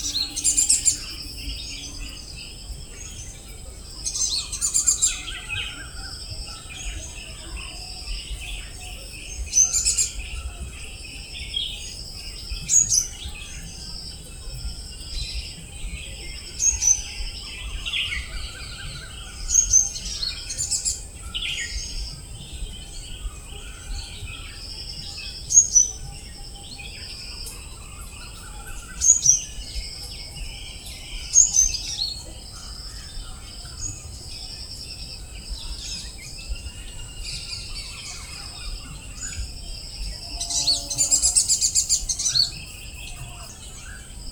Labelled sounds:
Purple-rumped Sunbird (Leptocoma zeylonica)
- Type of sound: call